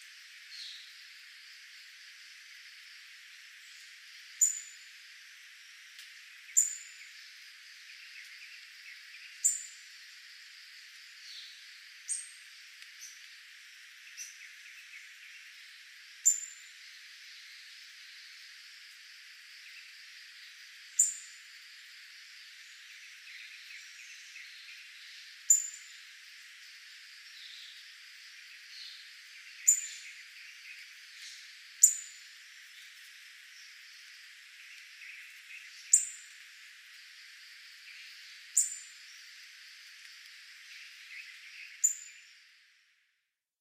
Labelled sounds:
White-browed Foliage-gleaner (Anabacerthia amaurotis)
- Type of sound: call